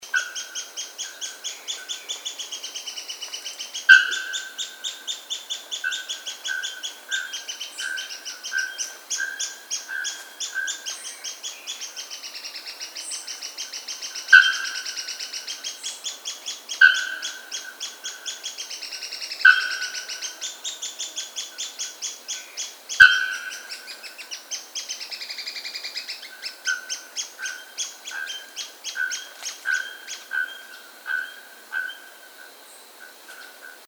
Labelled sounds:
Lesser Woodcreeper (Xiphorhynchus fuscus)
- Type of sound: song
- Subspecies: fuscus
- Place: Reserva Volta Velha, Itapoá, SC, Brazil
- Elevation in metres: 5
- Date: 2008-08-08 10:57
- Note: Very long song, first few notes were cut off